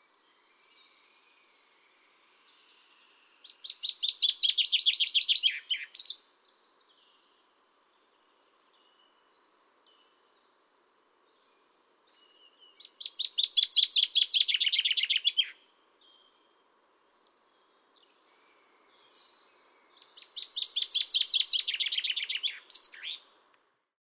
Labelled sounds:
Common Chaffinch (Fringilla coelebs)
- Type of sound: song